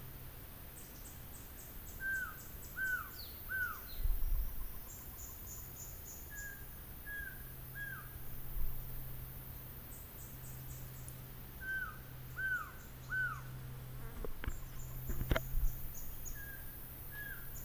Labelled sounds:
Black-throated Trogon (Trogon rufus)
- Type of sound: song